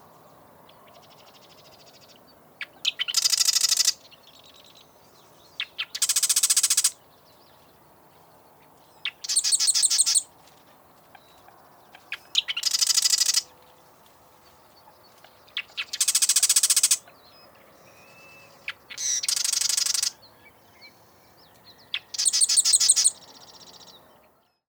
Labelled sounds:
Marsh Wren (Cistothorus palustris)
- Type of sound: song